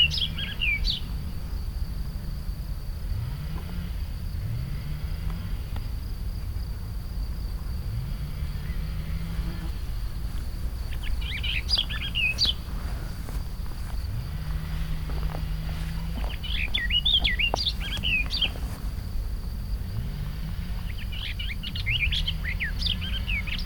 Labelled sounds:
Barred Warbler (Curruca nisoria)